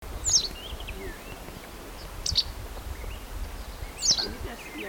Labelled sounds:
White Wagtail (Motacilla alba)
- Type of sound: song
- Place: Vårnäs, Kirkkonummi, Uusimaa, Finland
- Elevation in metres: 0
- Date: 2016-04-11 19:15